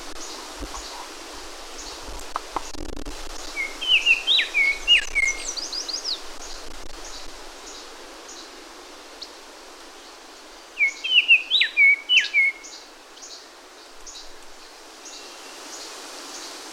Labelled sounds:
Baltimore Oriole (Icterus galbula)
- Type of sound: jumbled song and calls